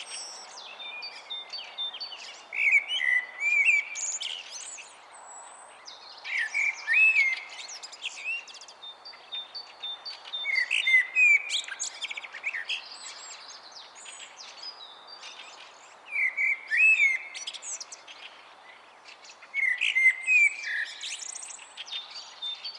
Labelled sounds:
Common Blackbird (Turdus merula)
- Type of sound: song